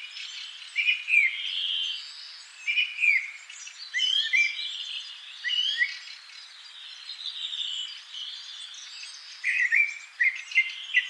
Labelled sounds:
Song Thrush (Turdus philomelos)
- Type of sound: song